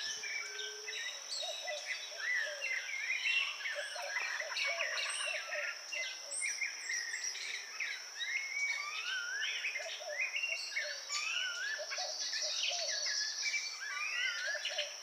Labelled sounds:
Clay-colored Thrush (Turdus grayi)